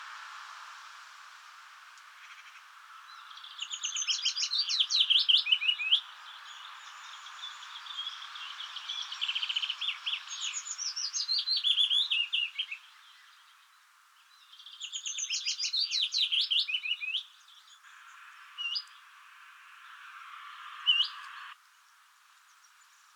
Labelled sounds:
Willow Warbler (Phylloscopus trochilus)
- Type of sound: call, song
- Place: Aix-en-Provence, Bouches-du-Rhône, Provence-Alpes-Côte d'Azur, France
- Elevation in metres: 160
- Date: 2020-04-03 10:30